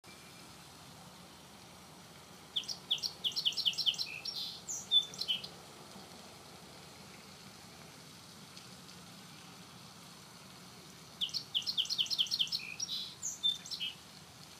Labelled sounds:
Song Sparrow (Melospiza melodia)
- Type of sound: song
- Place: Tommy Thompson Park, Toronto, Canada
- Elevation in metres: 80
- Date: 2017-07-16 12:00
- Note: I heard this bird repeat this song a few times but never got a good look. Would love to know what it is. Thanks